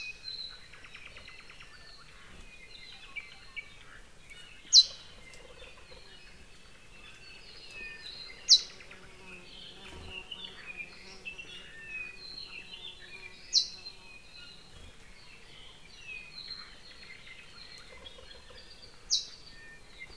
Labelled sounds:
Hawaii Creeper (Loxops mana)
- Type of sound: call